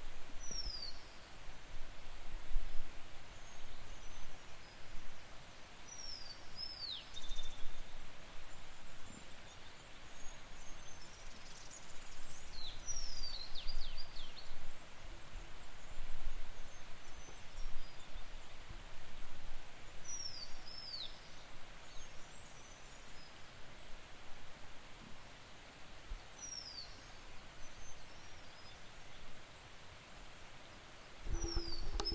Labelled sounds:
Rufous-collared Sparrow (Zonotrichia capensis)
- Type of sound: song